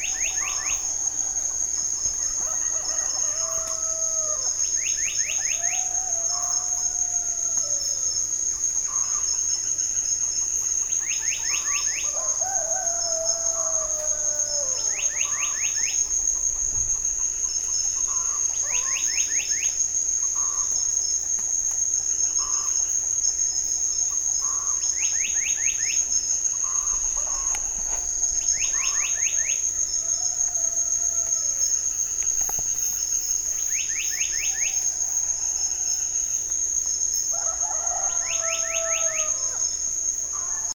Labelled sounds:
Pale-blue Monarch (Hypothymis puella)
- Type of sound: song